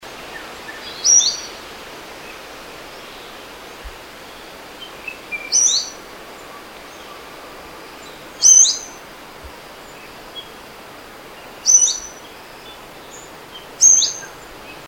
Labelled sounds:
Flame-breasted Sunbird (Cinnyris solaris)
- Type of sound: song
- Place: Bipolo, Timor Barat, Indonesia
- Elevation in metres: 30
- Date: 2015-06-23 09:00